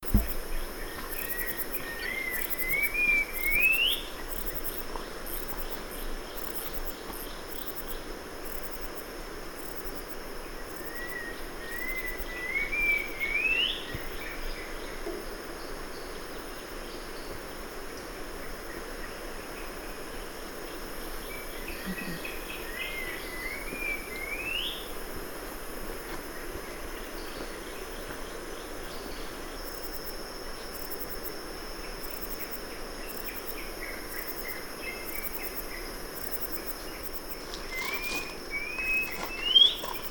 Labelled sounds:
Fraser's Rufous Thrush (Stizorhina fraseri)
- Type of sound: song
- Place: Bwindi NP, Uganda
- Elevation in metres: 2100
- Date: 2020-03-05 13:00